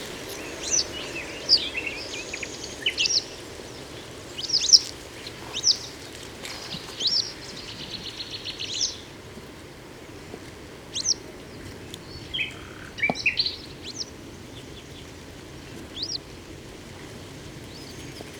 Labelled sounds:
Western Yellow Wagtail (Motacilla flava)
- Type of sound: flight call
- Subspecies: iberiae
- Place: Leucate, Aude, Languedoc-Roussillon, France
- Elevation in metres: 40
- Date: 2018-02-18 08:00